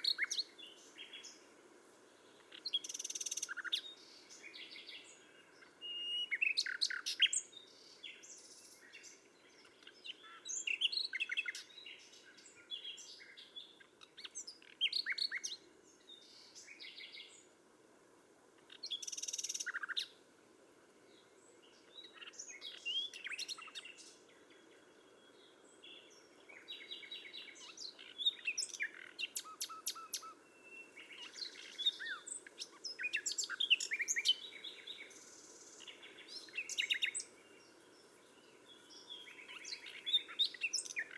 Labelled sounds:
Common Nightingale (Luscinia megarhynchos)
- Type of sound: song